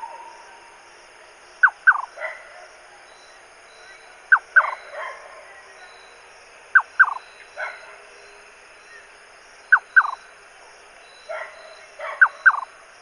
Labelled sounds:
Philippine Nightjar (Caprimulgus manillensis)
- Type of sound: song